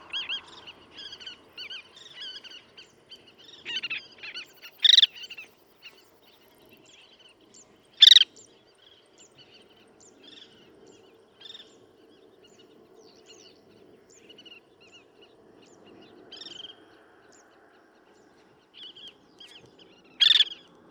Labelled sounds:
Collared Pratincole (Glareola pratincola)
- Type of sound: call, flight call
- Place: Arles, Bouches-du-Rhône, Provence-Alpes-Côte d'Azur, France
- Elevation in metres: 0
- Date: 2017-07-09 16:00